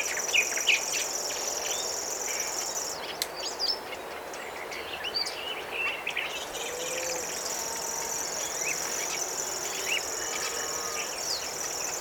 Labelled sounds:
Common Grasshopper Warbler (Locustella naevia)
- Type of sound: song